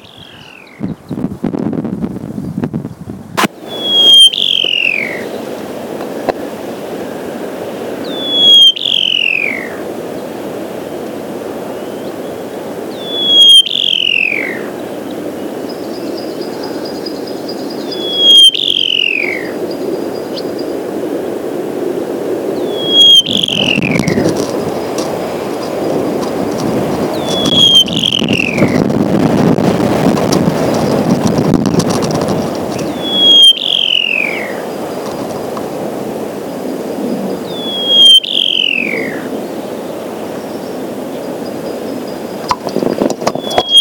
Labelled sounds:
African Rock Pipit (Anthus crenatus)
- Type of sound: song